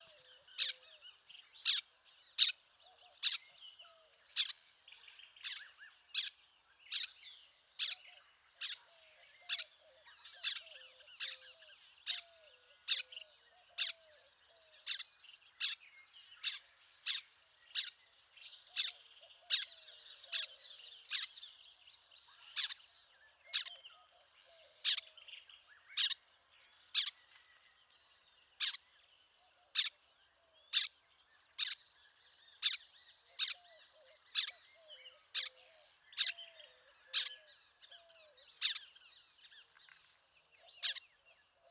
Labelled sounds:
White-throated Towhee (Melozone albicollis)
- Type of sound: song, subsong
- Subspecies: albicollis
- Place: San Pablo Etla, San Pablo Etla, Oaxaca, Mexico
- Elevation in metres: 1700
- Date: 2021-04-13 07:00